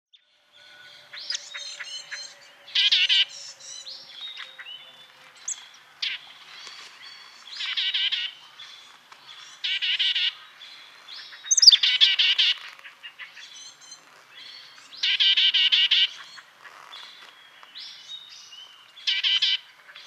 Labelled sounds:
Acacia Tit (Melaniparus thruppi)
- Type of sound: call
- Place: Sof Omar, Ethiopia
- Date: 2015-12-11 14:00